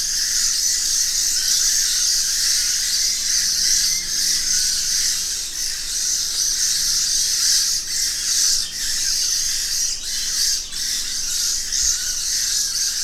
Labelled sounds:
Olive-headed Lorikeet (Trichoglossus euteles)
- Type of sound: call